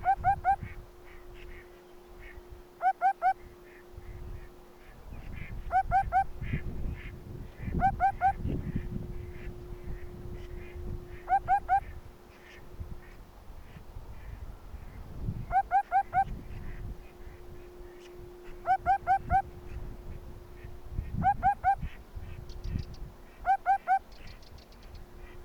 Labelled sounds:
Eurasian Hoopoe (Upupa epops)